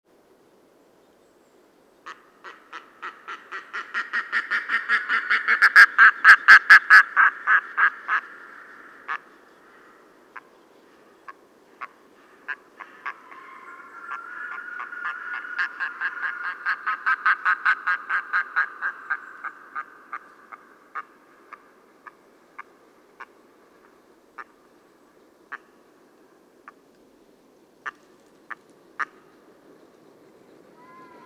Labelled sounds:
Red-throated Loon (Gavia stellata)
- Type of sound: call, flight call
- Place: Tivedens National Park, Västergötland, Sweden
- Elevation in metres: 170
- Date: 2014-07-20 06:21